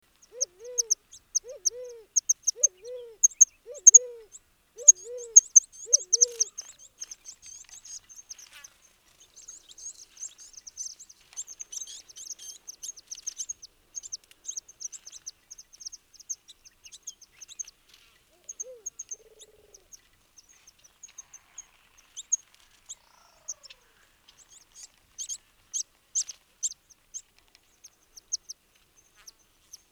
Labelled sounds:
Mouse-colored Penduline Tit (Anthoscopus musculus)
- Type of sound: call
- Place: Bilen Lodge, Ethiopia
- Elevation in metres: 800
- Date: 2014-12-22 16:45
- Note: calls from a small flock of birds moving through high in open, disturbed thornscrub